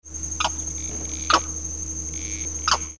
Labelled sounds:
Limpkin (Aramus guarauna)
- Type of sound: song
- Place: Carlos Pellegrini-Laguna Ibera, Corrientes, Argentina